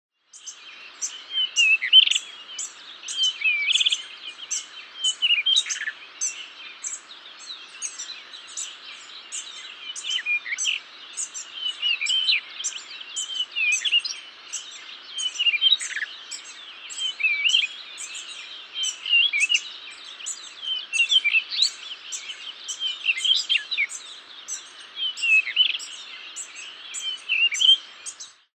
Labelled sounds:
Cape Robin-Chat (Cossypha caffra)
- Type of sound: song
- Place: Magamba forest reserve, Tanga, Tanzania
- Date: 2019-11-02 05:35